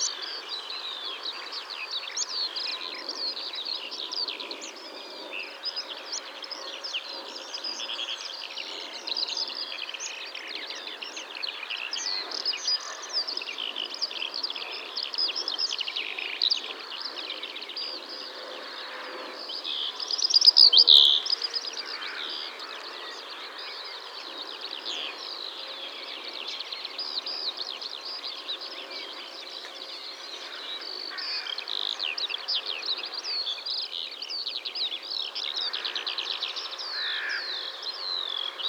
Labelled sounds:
Tree Pipit (Anthus trivialis)
- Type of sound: flight call